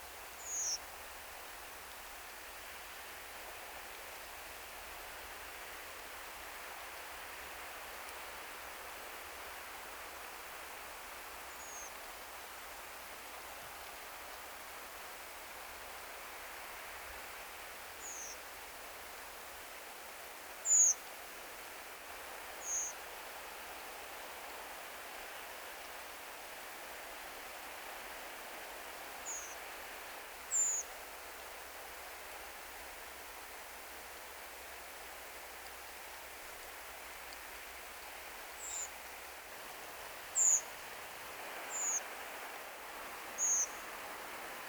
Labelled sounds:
Redwing (Turdus iliacus)